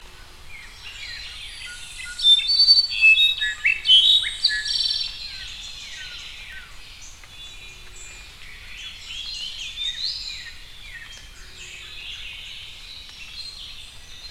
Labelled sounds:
Slate-colored Solitaire (Myadestes unicolor)
- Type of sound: song
- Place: Valle Nacional road, Oaxaca, Mexico
- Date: 2003-04-16 07:00
- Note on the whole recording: ID certainty 100%. (Archiv. tape 167 side B track 41 seq. B)